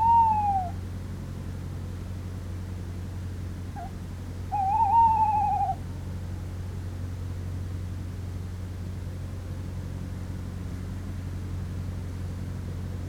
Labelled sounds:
Tawny Owl (Strix aluco)
- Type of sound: song